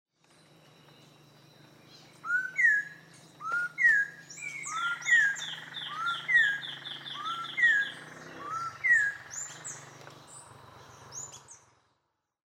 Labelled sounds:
Yellow-billed Cacique (Amblycercus holosericeus)
- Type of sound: song
- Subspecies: holosericeus
- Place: Near Lake Arenal, Alajuela, Costa Rica
- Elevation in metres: 600
- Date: 2010-03-19 12:52